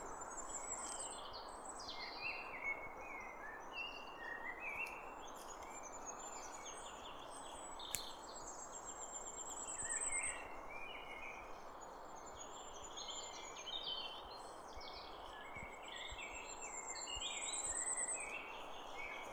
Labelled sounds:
Common Firecrest (Regulus ignicapilla)
- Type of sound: song
- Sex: male
- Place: Sollentuna, Sollentuna Municipality, Stockholms län, Sweden
- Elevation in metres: 40
- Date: 2020-05-05 19:49